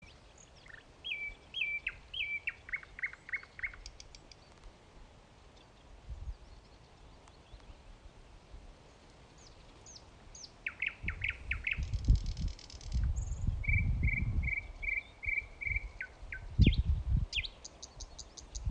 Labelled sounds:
Thrush Nightingale (Luscinia luscinia)
- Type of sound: song
- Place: Strängnäs Municipality, Södermanlands län, Sweden
- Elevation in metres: 10
- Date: 2019-05-31 07:48